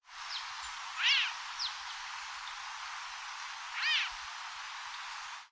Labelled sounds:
Mourning Sierra Finch (Rhopospina fruticeti)
- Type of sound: call
- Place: Santa Eulalia Valley, Lima, Peru
- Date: 2008-08-10 06:15
- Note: ID certainty 100%. (Archiv. tape 539 side A track 117 seq. A)